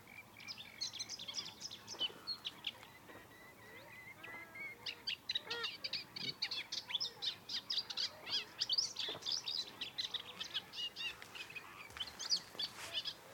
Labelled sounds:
Moustached Warbler (Acrocephalus melanopogon)
- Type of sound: song